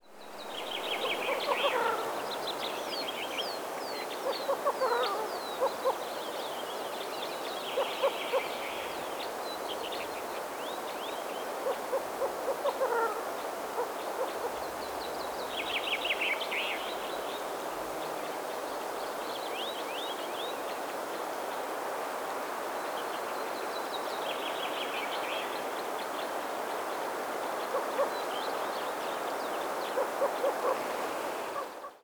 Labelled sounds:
Black Grouse (Lyrurus tetrix)
- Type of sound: call
- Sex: female
- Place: Säippäsuo, Utajärvi, Pohjois-Pohjanmaa, Finland
- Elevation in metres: 130
- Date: 2022-05-25 07:40
- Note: Calling after morning lek